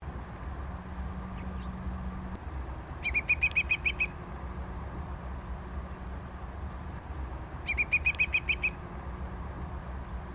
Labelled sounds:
Eurasian Whimbrel (Numenius phaeopus)
- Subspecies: variegatus
- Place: Jeram, Selangor, Malaysia
- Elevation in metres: 0
- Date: 2022-04-01 08:30